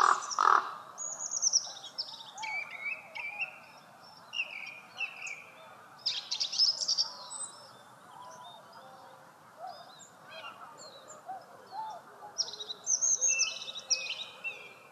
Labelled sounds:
Northern Raven (Corvus corax)
- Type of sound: call